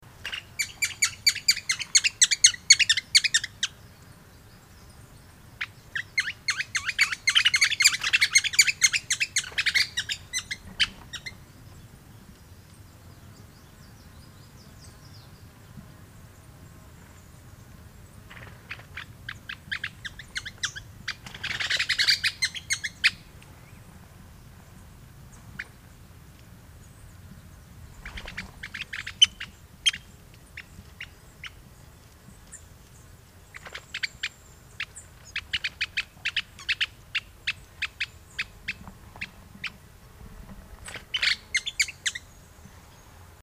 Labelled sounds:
Bar-bellied Woodpecker (Veniliornis nigriceps)
- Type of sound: call
- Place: Yanacocha reserve, Pichincha, Ecuador
- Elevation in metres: 3500
- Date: 2010-07-18 08:00
- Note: wicka and chek calls from a pair